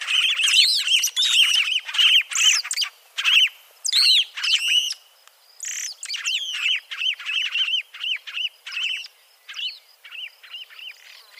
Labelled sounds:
Yellow-rumped Marshbird (Pseudoleistes guirahuro)
- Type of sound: flight call
- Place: Serra do Cipo, Minas Gerais, Brazil
- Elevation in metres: 950
- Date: 2016-09-29 08:30